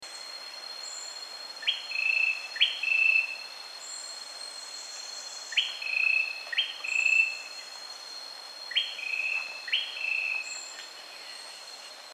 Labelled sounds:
Grey-backed Tailorbird (Orthotomus derbianus)
- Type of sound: song
- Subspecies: derbianus
- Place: Luzon; Laguna Province; Mt. Makiling Forest Reserve, Philippines
- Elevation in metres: 500
- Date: 2010-04-09